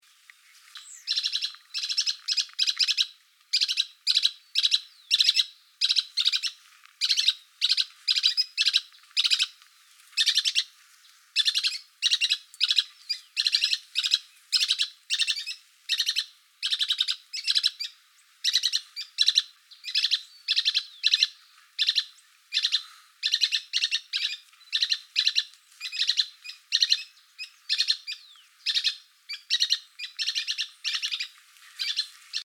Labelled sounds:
Line-cheeked Spinetail (Cranioleuca antisiensis)
- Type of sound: song
- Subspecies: baroni
- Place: Celendín pruwinsya, Cajamarca, Peru
- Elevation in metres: 3200
- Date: 2018-03-24 10:00